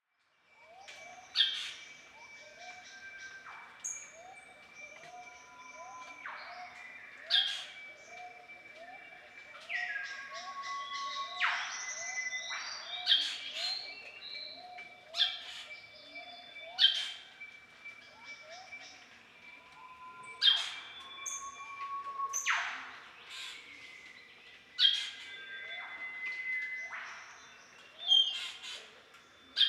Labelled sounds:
Rufous Shrikethrush (Colluricincla rufogaster)
- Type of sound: call
- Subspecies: griseata
- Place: Wooroonooran, Tablelands Regional, Queensland, Australia
- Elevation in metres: 750
- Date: 2018-08-25 08:00